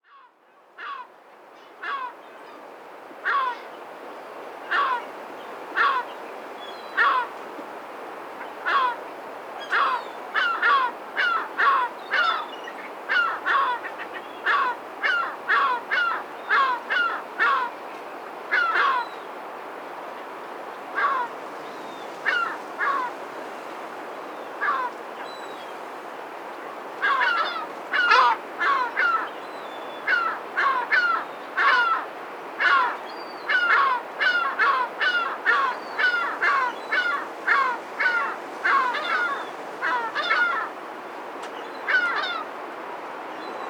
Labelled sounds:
Kelp Gull (Larus dominicanus)
- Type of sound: call
- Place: Humedal de Mantagua, Valparaiso, Región de Valparaíso, Chile
- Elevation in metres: 10
- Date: 2022-04-09 15:30
- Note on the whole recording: 220409_003 Gaviota Dominicana Full.wav